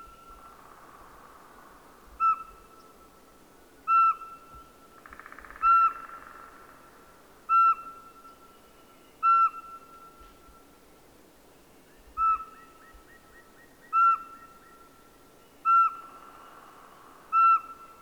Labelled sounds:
Eurasian Pygmy Owl (Glaucidium passerinum)
- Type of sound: song